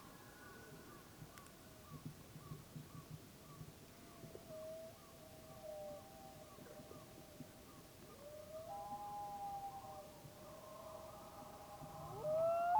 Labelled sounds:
Common Loon (Gavia immer)